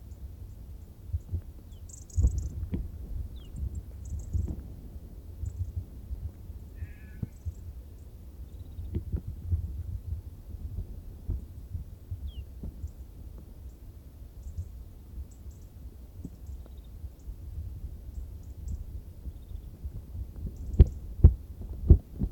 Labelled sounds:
Snow Bunting (Plectrophenax nivalis)
- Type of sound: flight call
- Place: Herdlevær, Øygarden, Hordaland, Norway
- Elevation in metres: 10
- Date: 2022-09-23 11:00